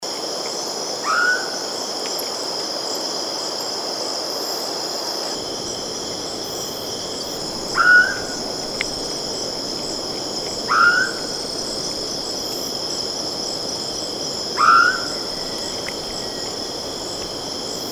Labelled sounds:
Blyth's Frogmouth (Batrachostomus affinis)
- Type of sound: call
- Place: Dong Nai, Tân Phú, Đồng Nai, Vietnam
- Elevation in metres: 120
- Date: 2018-03-23 04:30